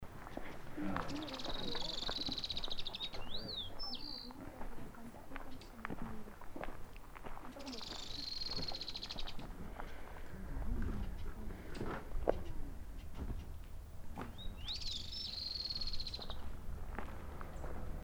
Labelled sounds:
Rusty-vented Canastero (Asthenes dorbignyi)
- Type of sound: song
- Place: Azul Pampa, Jujuy, Argentina
- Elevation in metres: 3500
- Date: 2012-02-12